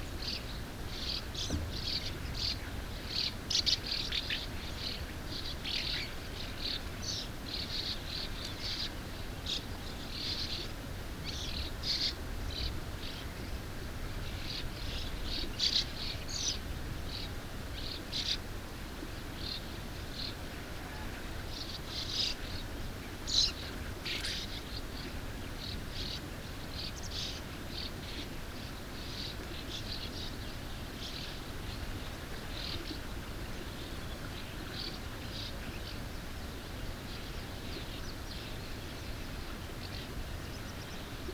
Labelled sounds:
Sand Martin (Riparia riparia)